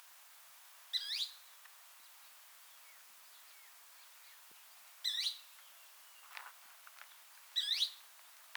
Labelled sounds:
Thick-billed Kingbird (Tyrannus crassirostris)
- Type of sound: call
- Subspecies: pompalis
- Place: El Fuerte, Sinaloa, Mexico
- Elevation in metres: 130
- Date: 2019-08-18 11:00